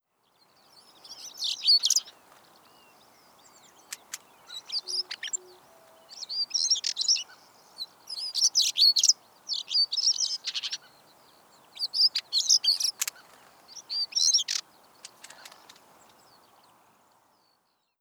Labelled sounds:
European Stonechat (Saxicola rubicola)
- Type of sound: alarm call, call, song
- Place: León (near Cembranos), León, Castilla y León, Spain
- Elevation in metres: 800
- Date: 2024-02-17 9:35